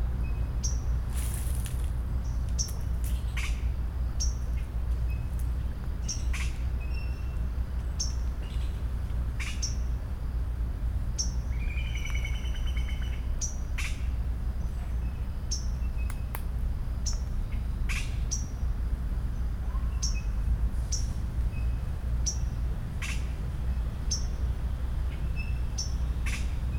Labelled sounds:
Northern Waterthrush (Parkesia noveboracensis)
- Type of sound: song